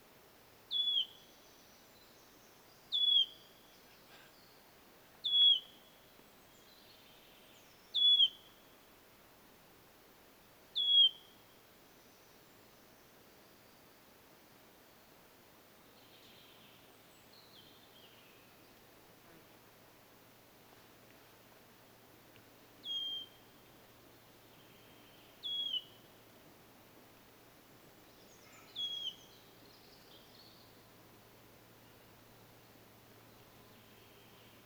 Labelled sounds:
Wood Warbler (Phylloscopus sibilatrix)
- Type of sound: call